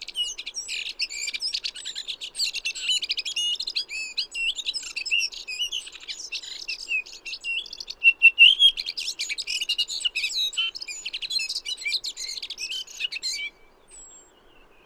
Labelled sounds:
Redwing (Turdus iliacus)
- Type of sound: song